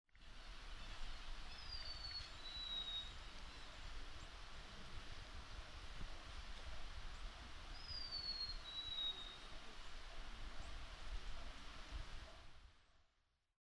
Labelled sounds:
Buff-breasted Mountain Tanager (Dubusia taeniata)
- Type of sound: song
- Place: Reserva Yanacocha, Pichincha, Ecuador
- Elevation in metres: 3500
- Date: 2018-06-11 09:20
- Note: The target vocalization is the high-pitched, two-noted song